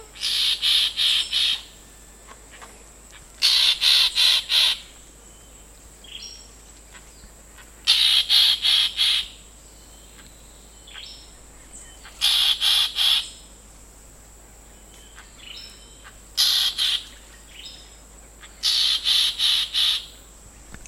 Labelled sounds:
Fluffy-backed Tit-Babbler (Macronus ptilosus)
- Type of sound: alarm call, call
- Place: Lower Kinabatangan River, Sabah, Borneo, Malaysia
- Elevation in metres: 10
- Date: 2015-08-15 13:00